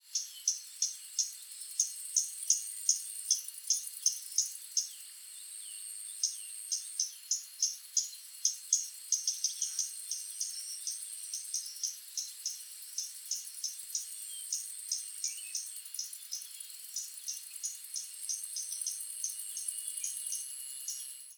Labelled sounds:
Scarlet-backed Flowerpecker (Dicaeum cruentatum)
- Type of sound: call
- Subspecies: cruentatum
- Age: juvenile
- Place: Tham Nong Pa Fa, Thakhek, Khammouane, Laos
- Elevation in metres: 200
- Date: 2021-07-10 07:30